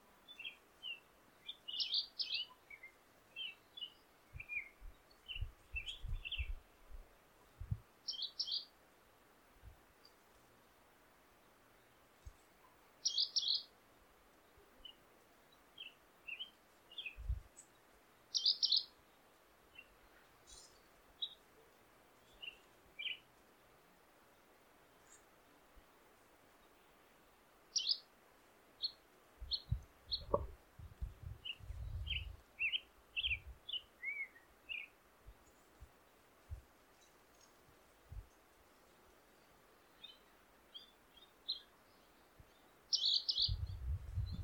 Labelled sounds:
Northern Tufted Flycatcher (Mitrephanes phaeocercus)
- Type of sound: call
- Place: Upper Ramsey Canyon, Cochise County, Arizona, United States
- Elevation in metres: 1900
- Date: 2016-05-08 11:15
- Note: pair courting and nest-building